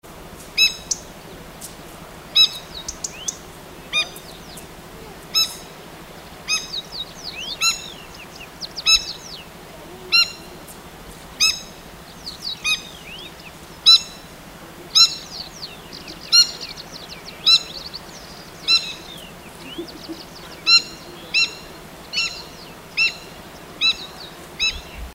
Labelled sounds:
River Lapwing (Vanellus duvaucelii)
- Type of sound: call
- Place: Dhikala Forest Rest House, Jim Corbett National Park, Uttaranchal, India
- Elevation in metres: 600
- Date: 2011-03-04
- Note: Calling from the edge of the flooded area below the lodge